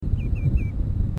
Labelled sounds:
Common Greenshank (Tringa nebularia)
- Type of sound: call
- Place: Werribee Treatment Plant, Victoria, Australia
- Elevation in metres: 0
- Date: 2013-12-24 09:00
- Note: A bird calling briefly from a lagoon